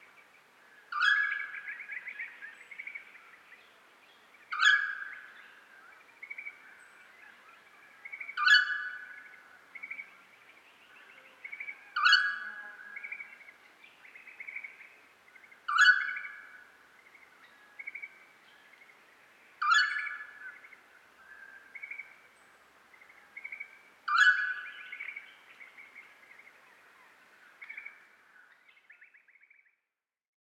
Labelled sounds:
Noisy Friarbird (Philemon corniculatus)
- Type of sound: call